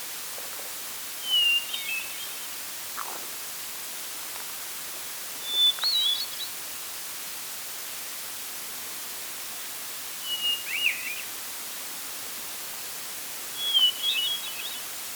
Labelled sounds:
Hermit Thrush (Catharus guttatus)
- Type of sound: song
- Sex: male
- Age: adult
- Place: Schulman Grove, White Mountains, Inyo, California, United States
- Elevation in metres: 3100
- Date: 2022-06-09 08:30